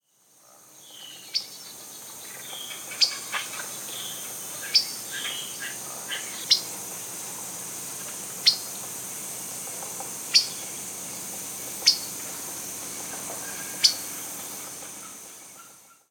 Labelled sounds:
Northern Waterthrush (Parkesia noveboracensis)
- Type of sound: call
- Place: Skidaway Island, Chatham County, GA USA, United States
- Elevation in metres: 0
- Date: 2019-08-12 07:00
- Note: Distinctive chip note, sometimes called 'pink' note heard on post-breeding migration